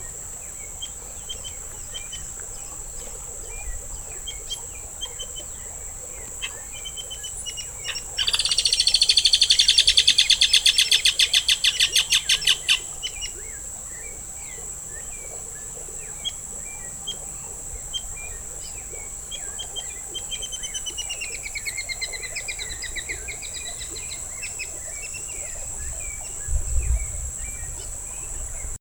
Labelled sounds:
Amazon Kingfisher (Chloroceryle amazona)
- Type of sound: song
- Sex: female, male
- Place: Rio Torti, Torti, Panama
- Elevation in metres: 100
- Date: 2018-04-24 16:25
- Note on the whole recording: Female Amazon Kingfisher voiced scores of sweet "tiu, tiu" calls as it perched by Rio Torti (I was standing in the river). The male flew in and splashed at 1:25 as it attempted to catch a fish, and she temporarily increased the volume of her calls. He then flew to a nearby perch. She flew over and perched by his side. He voiced a single call at 3:06, then pointed his bill upward and sang a loud and unusually beautiful song for this species. The female sang at 3:20, then two flew away, voicing the "tiu" calls as they disappeared downriver